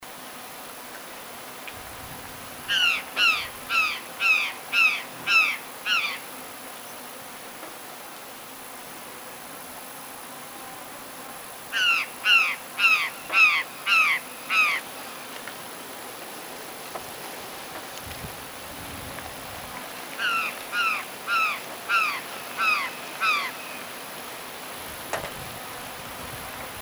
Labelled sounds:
Curl-crested Jay (Cyanocorax cristatellus)
- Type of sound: call
- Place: Diamantina, MG, Brazil
- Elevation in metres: 1100
- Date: 1999-04-01 16:00